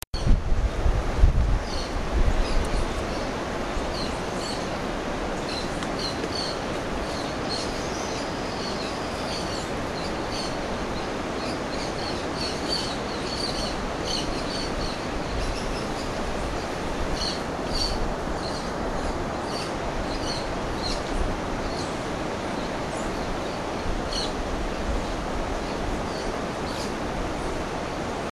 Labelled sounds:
Green-cheeked Parakeet (Pyrrhura molinae)
- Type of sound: call
- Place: Urpuma, Sandillani, PNN Cotapata, La Paz, Bolivia
- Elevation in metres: 1700